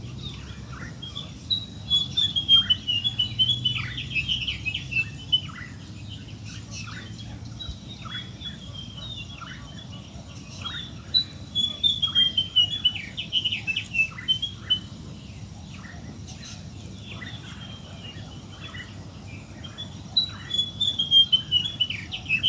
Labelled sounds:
Northern Fantail (Rhipidura rufiventris)
- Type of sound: dawn song
- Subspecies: isura
- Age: adult
- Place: Nightcliff, Darwin Municipality, Northern Territory, Australia
- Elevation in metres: 10
- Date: 2022-11-22 05:50
- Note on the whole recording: two birds singing territorially